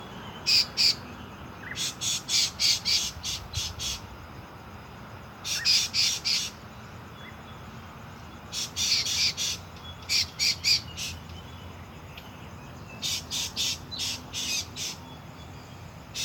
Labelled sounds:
Brown Honeyeater (Lichmera indistincta)
- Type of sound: dawn song
- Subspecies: indistincta
- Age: adult
- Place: Nightcliff, Darwin Municipality, Northern Territory, Australia
- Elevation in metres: 10
- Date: 2022-11-30 05:54
- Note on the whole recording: squeaky dawn song (also heard at dusk); after heavy rains all night every Brown Honeyeater was making this vocalisation and this one alone before sunrise; after 20 mins or so some of the others usual dawn song phrases began